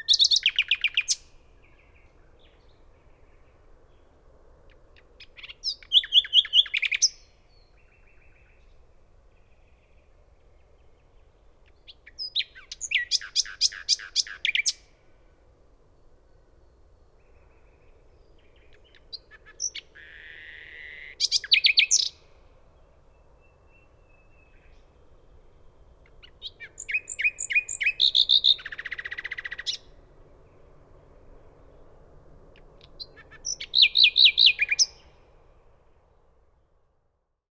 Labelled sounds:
Common Nightingale (Luscinia megarhynchos)
- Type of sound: song